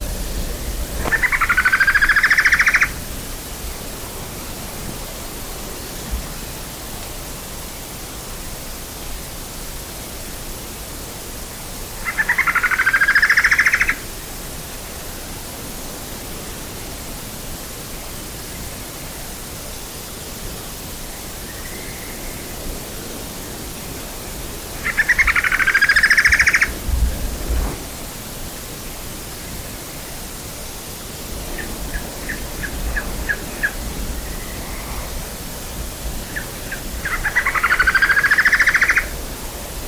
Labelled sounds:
Pectoral Antwren (Herpsilochmus pectoralis)
- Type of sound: song
- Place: Natal, Natal, Rio Grande do Norte, Brazil
- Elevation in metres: 50
- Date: 2004-11-30 05:30